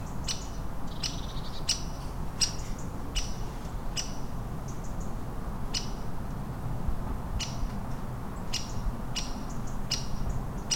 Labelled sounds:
Great Spotted Woodpecker (Dendrocopos major)
- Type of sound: call
- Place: Saarpfalz-Kreis (near Sankt Ingbert), Saarland, Germany
- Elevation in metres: 280
- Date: 2022-07-25 20:30